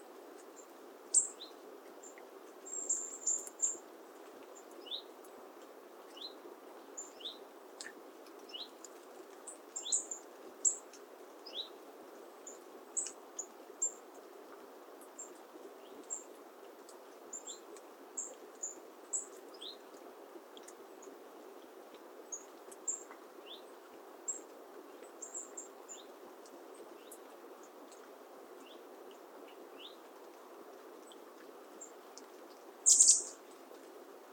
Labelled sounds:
Common Firecrest (Regulus ignicapilla)